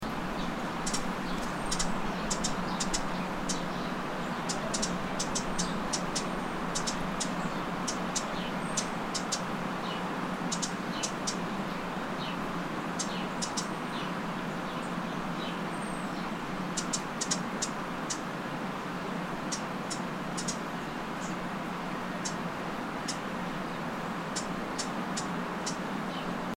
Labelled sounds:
Ruby-crowned Kinglet (Corthylio calendula)